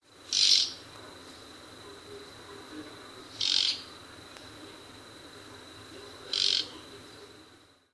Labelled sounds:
Taiga Flycatcher (Ficedula albicilla)
- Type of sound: call
- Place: Doi Ang Khang, North Western Thailand, Thailand
- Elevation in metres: 1400
- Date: 2011-12-16 06:00